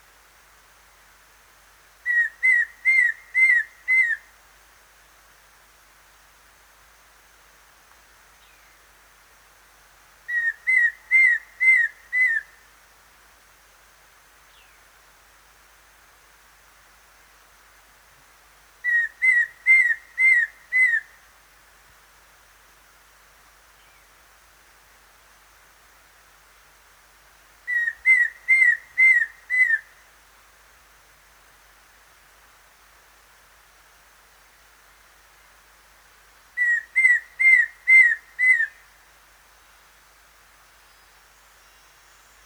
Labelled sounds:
White-shouldered Antbird (Percnostola melanoceps)
- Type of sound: song